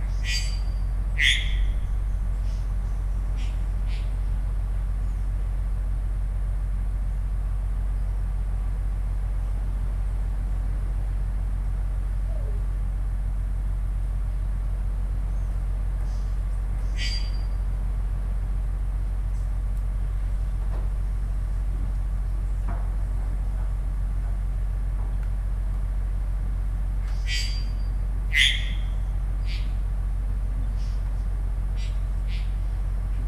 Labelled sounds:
Three-wattled Bellbird (Procnias tricarunculatus)
- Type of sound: song